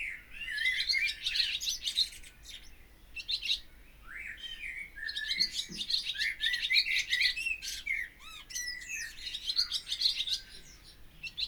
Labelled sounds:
Barn Swallow (Hirundo rustica)
- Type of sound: song